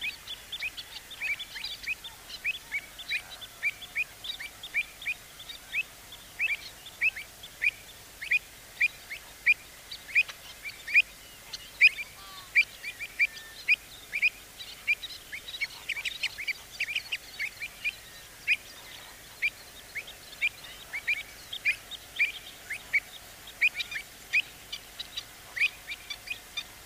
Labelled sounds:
Pied Avocet (Recurvirostra avosetta)